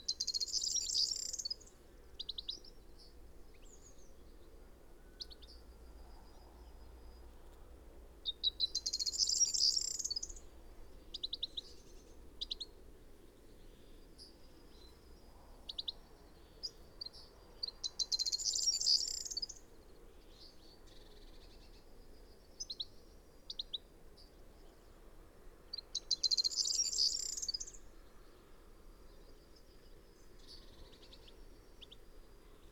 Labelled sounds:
Corn Bunting (Emberiza calandra)
- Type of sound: song